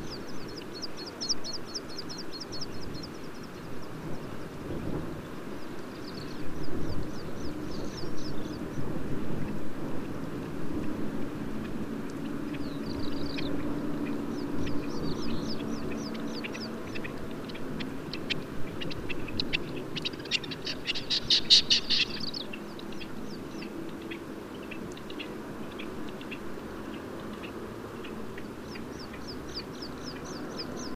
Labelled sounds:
Rock Partridge (Alectoris graeca)
- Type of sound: calls / song